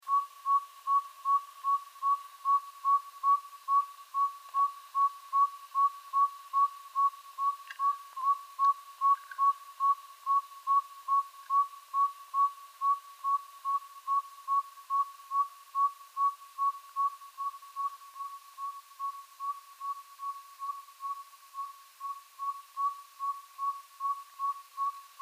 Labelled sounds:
Northern Saw-whet Owl (Aegolius acadicus)
- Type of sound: call, song
- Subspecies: acadicus
- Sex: female, male
- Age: adult
- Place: Cave Creek Canyon, Main Fork, Chiricahua Mountains, Cochise County, Arizona, United States
- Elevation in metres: 1500
- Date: 2022-02-14 18:51
- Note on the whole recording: not seen; Sunny Flat CG; unusual location, but the species was reported here often last spring and bred in South Fork in 2021 (normally expected at 2500m in mixed conifer forest; here found in Madrean woodland of junipers, oaks, and sycamores); interval shortened at 1:08; noisy generator; first of two recordings; interval shortened at 2:00, now away from the generator, but some wind in the canopy; large moon shortly after the last bit of light in the western sky; at 7:03, a second bird can be heard very softly giving a 'keek series" (Pieplow), after which the primary bird immediately changes cadence and lower the volume, which was to happen regularly in the second recording; second recording is XC710127